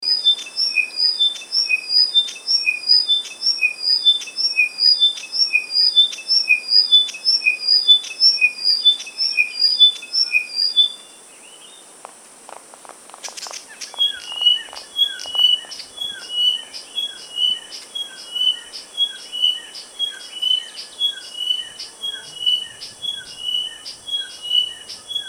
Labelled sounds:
Black-lored Cisticola (Cisticola nigriloris)
- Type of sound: song
- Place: Malawi, Nyika NP, grassland nr border, Chama
- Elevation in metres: 2100
- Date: 2015-11-30 11:13